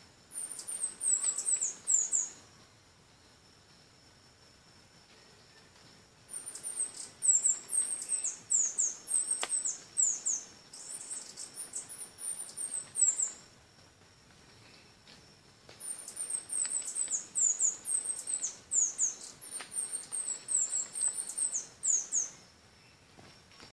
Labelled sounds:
Band-tailed Barbthroat (Threnetes ruckeri)
- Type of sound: call